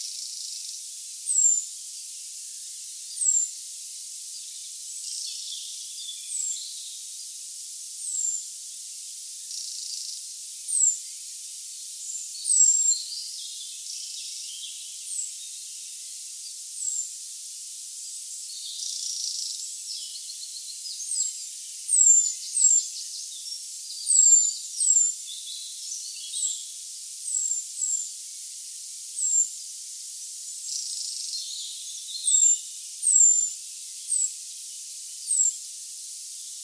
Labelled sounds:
European Robin (Erithacus rubecula)
- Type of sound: alarm call